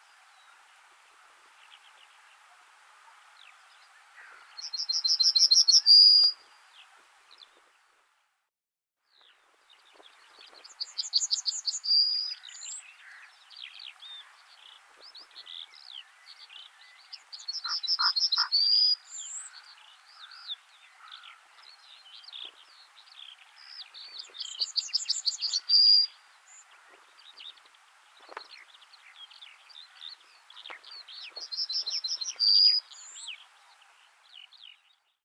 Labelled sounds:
Yellowhammer (Emberiza citrinella)
- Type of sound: song